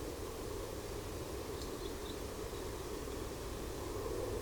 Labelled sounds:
Red Crossbill (Loxia curvirostra)
- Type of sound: flight call, nocturnal flight call
- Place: Tjele, Viborg Municipality, Central Denmark Region, Denmark
- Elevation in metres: 10
- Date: 2022-09-18 00:30